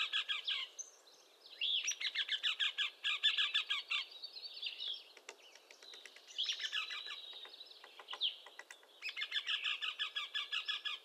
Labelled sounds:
Hairy Woodpecker (Leuconotopicus villosus)
- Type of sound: alarm call